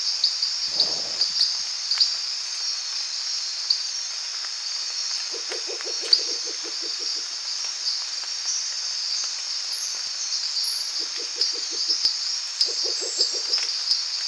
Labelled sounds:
Spectacled Owl (Pulsatrix perspicillata)
- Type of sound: song